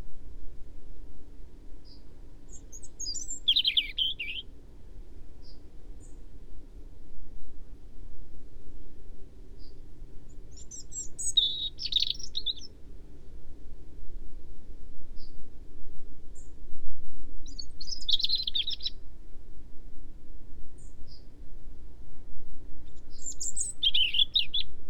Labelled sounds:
European Robin (Erithacus rubecula)
- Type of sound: song